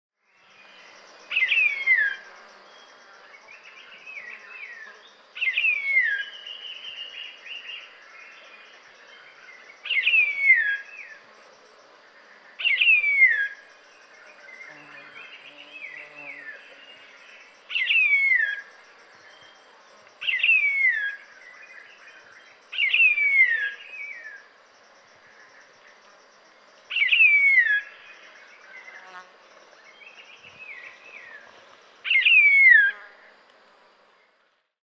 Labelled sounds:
Honeyguide Greenbul (Baeopogon indicator)
- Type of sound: song
- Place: Nyachisala Forest, Kakoma, Mwinilunga, Northwestern Province, Zambia
- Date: 2019-09-18 17:30
- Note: Song of two birds